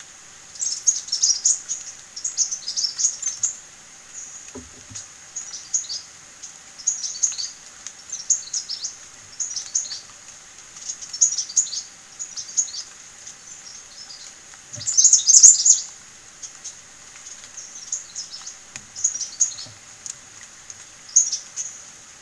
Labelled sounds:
Island Leaf Warbler (Phylloscopus poliocephalus)
- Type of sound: song
- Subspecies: bougainvillei
- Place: Mt. Balbi, Autonomous Region of Bougainville, Papua New Guinea
- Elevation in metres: 2433
- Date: 2022-11-05 17:32